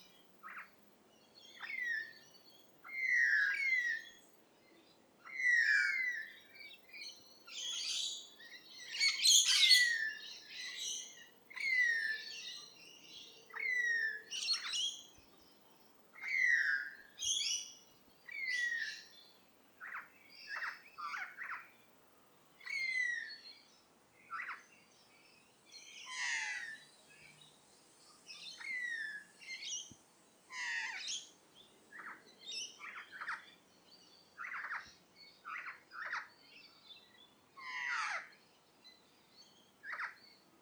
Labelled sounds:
Australian Magpie (Gymnorhina tibicen)
- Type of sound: call